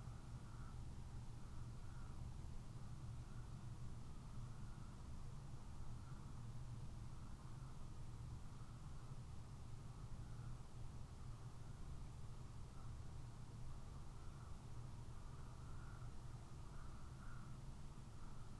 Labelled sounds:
Tawny Owl (Strix aluco)
- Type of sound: call